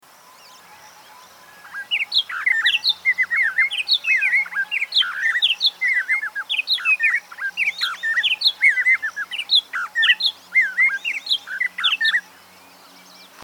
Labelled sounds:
Spotted Palm Thrush (Cichladusa guttata)
- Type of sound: song
- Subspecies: intercalans
- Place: PDs Patch, W of Arusha, Arusha Region, Tanzania
- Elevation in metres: 1400
- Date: 2017-11-07 14:16